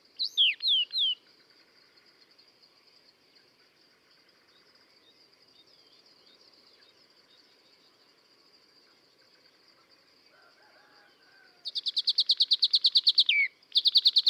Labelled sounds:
Littoral Rock Thrush (Monticola imerina)
- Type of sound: song